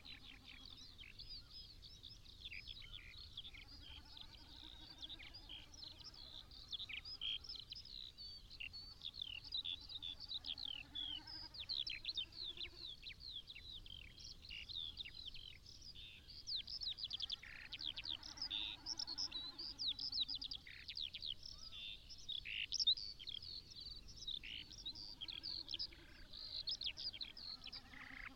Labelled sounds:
Common Snipe (Gallinago gallinago)